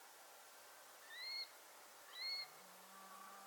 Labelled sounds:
Little Grebe (Tachybaptus ruficollis)
- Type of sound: nocturnal flight call
- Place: Joué-l'Abbé, Sarthe, Pays de la Loire, France
- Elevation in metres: 70
- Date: 2021-03-27 23:00